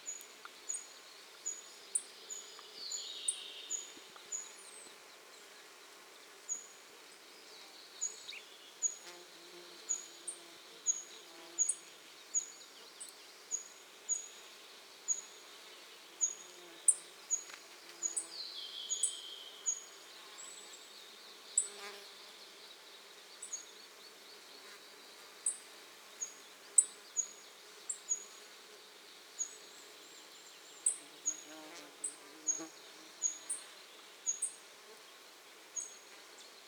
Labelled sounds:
Olive-backed Pipit (Anthus hodgsoni)
- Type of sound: alarm call